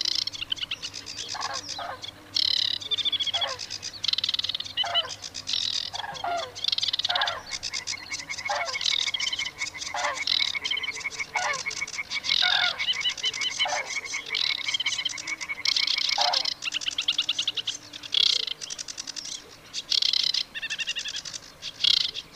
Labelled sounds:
Aquatic Warbler (Acrocephalus paludicola)
- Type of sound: song